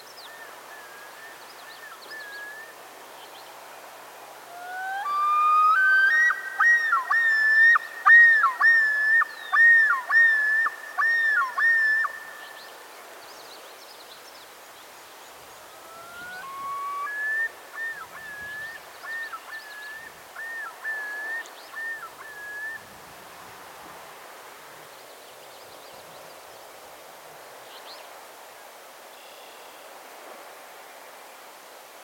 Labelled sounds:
Common Loon (Gavia immer)
- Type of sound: song